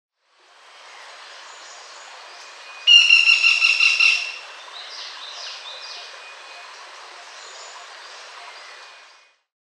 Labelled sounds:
Black-rumped Flameback (Dinopium benghalense)
- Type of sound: call
- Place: Chinnar Wildlife Sanctuary--Chinnar, Tiruppur County, Tamil Nadu, India
- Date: 2017-04-16 8:30